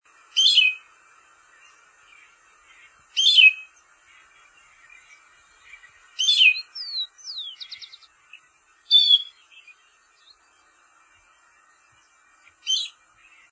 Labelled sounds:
Andean Slaty Thrush (Turdus nigriceps)
- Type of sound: call
- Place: Las Lajas, Catamarca, Argentina
- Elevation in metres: 1200
- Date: 2005-11-21 06:30